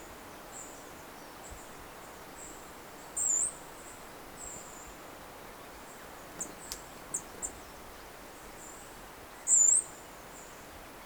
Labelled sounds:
Madeira Firecrest (Regulus madeirensis)
- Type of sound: call